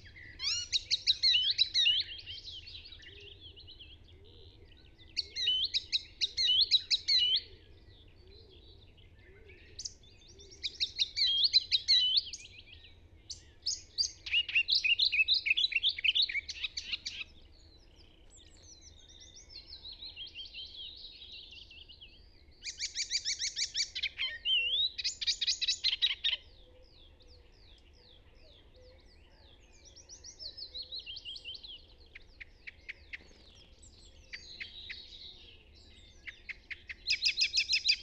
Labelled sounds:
Icterine Warbler (Hippolais icterina)